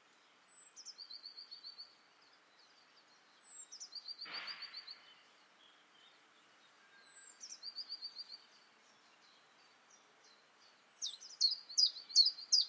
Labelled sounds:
Common Chiffchaff (Phylloscopus collybita)
- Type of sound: song